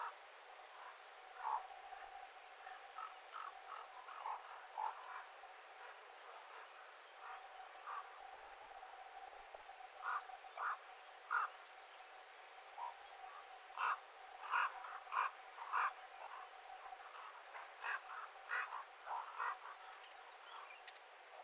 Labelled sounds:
Yellowhammer (Emberiza citrinella)
- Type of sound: song